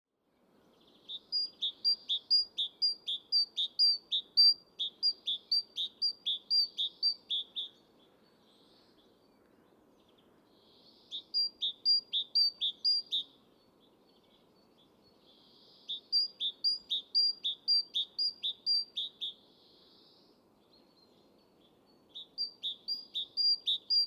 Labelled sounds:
Great Tit (Parus major)
- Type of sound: song
- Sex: male
- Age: adult
- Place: Høsbjør, Ringsaker, County of Hedmark, Norway
- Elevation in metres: 150
- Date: 2021-02-27 12:16